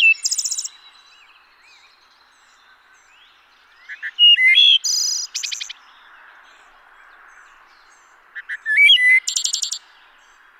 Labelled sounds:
Wood Thrush (Hylocichla mustelina)
- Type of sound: song